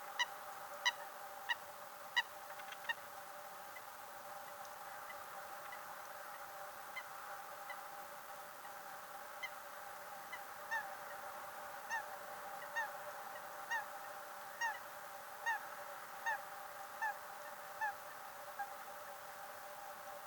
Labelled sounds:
Eurasian Coot (Fulica atra)
- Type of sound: call
- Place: Tacumshin Lake (East End), County Wexford, Ireland
- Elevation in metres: 0
- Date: 2024-02-23 21:00